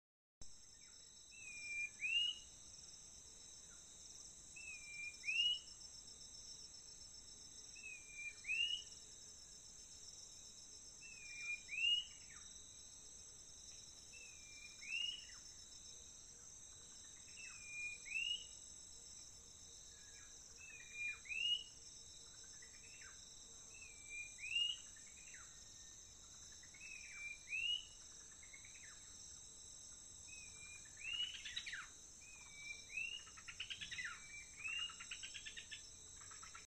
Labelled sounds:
Black-headed Rufous Warbler (Bathmocercus cerviniventris)
- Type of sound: song
- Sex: male
- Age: adult
- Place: Zortarpa, Yarmein, Nimba, Liberia
- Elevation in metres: 500
- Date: 2021-03-06 07:33
- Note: In bushy area along a track